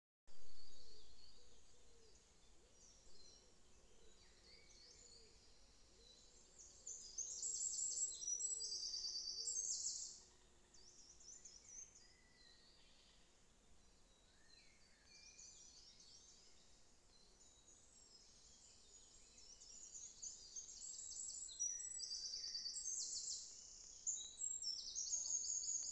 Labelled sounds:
Eurasian Wren (Troglodytes troglodytes)
- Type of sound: song
- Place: Lynford Arboretum, Norfolk, England, United Kingdom
- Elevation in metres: 20
- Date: 2020-06-25 09:00